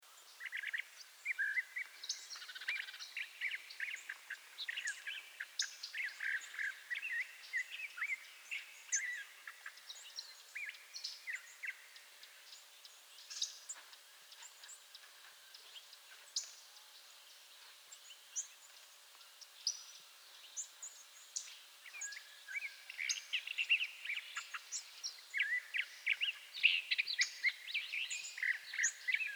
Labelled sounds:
Curve-billed Thrasher (Toxostoma curvirostre)
- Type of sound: song
- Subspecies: celsum
- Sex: male
- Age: adult
- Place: Leslie Canyon National Wildlife Refuge, Cochise County, Arizona, United States
- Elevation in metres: 1400
- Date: 2022-10-22 07:12
- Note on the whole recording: not seen, but Curve-billed had been calling recently from this spot in mesquites on a sunny slope, and it sound fine for this species; long, rather continuous quiet song